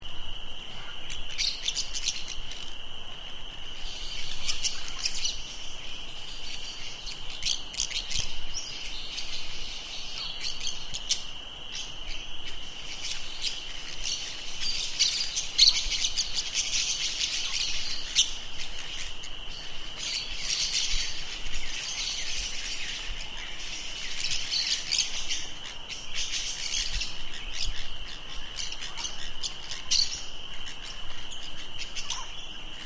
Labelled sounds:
Golden-winged Parakeet (Brotogeris chrysoptera)
- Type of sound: call
- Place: Cristalino Jungle Lodge, MT, Brazil
- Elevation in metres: 260
- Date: 2011-10-08 07:41
- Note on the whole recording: Small group of birds chattering at the Ilha research station and dormitory, near the Cristalino/Teles Pires river junction